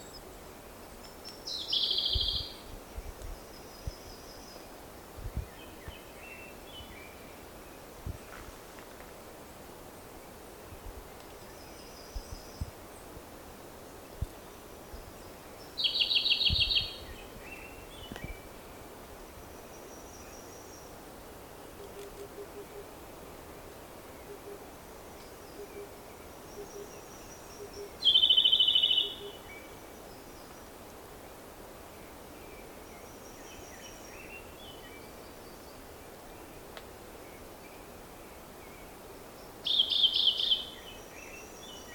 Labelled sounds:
Siberian Blue Robin (Larvivora cyane)
- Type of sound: song
- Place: Gurye-gun, Jeollanam-do, South Korea
- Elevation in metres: 1300
- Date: 2020-06-17 18:10